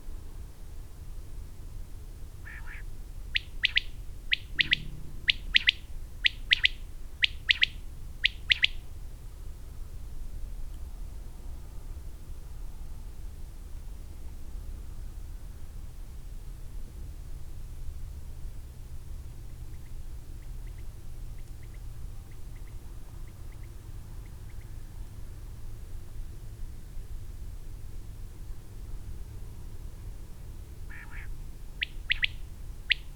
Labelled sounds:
Common Quail (Coturnix coturnix)
- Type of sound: song